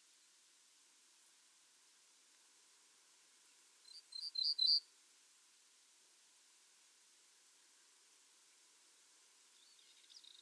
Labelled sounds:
Ortolan Bunting (Emberiza hortulana)
- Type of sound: song